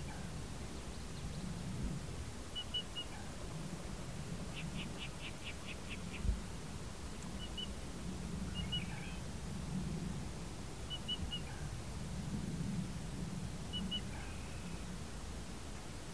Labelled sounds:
Black Rail (Laterallus jamaicensis)
- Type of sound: song